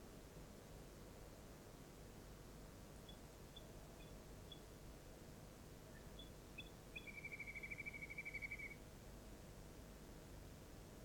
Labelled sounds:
Little Grebe (Tachybaptus ruficollis)
- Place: Moeskroen, Henegouwen, Waals Gewest, Belgium
- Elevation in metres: 40
- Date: 2021-04-13 01:00